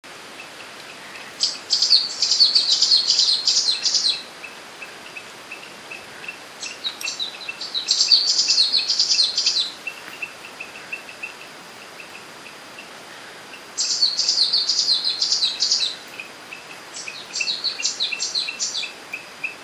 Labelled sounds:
Streak-capped Antwren (Terenura maculata)
- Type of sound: song
- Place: PE Intervales, Ribeirao Grande, São Paulo, Brazil
- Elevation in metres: 950
- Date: 2018-09-13 10:39